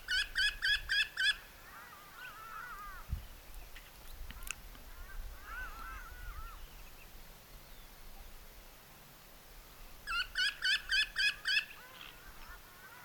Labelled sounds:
Red-throated Wryneck (Jynx ruficollis)
- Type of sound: call